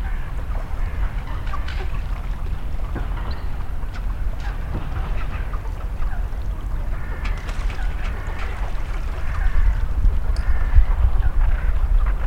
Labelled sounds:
Tufted Duck (Aythya fuligula)
- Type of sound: call